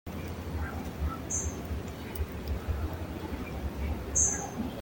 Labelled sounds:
Indigo Bunting (Passerina cyanea)
- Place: San Cristóbal de las Casas, San Cristóbal de las Casas, Chiapas, Mexico
- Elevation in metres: 2100
- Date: 2023-02-16 09:10